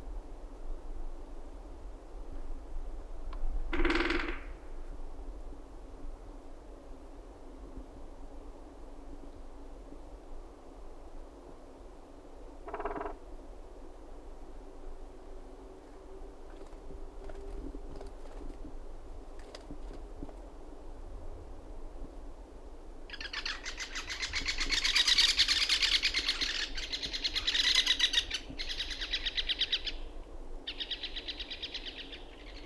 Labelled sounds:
Great Spotted Woodpecker (Dendrocopos major)